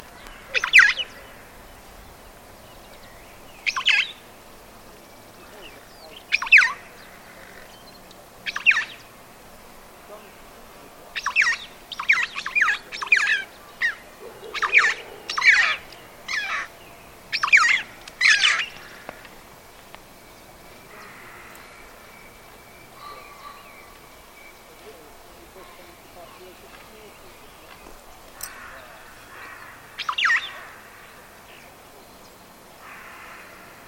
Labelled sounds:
Red-billed Chough (Pyrrhocorax pyrrhocorax)
- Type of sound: call, song
- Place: Beishan National Forest Park, Haidong, Qinghai, China
- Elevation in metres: 3200
- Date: 2014-07-01 10:00